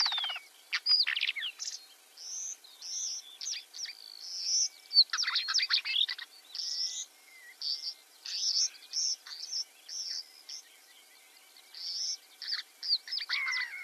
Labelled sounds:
Northern Wheatear (Oenanthe oenanthe)
- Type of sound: song